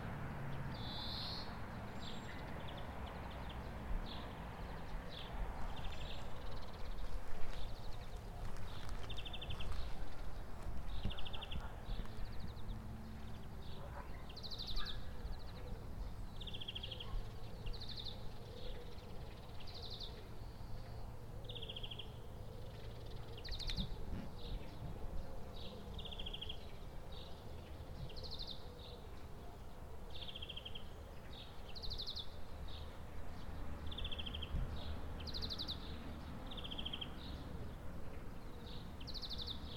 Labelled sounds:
European Greenfinch (Chloris chloris)
- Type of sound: song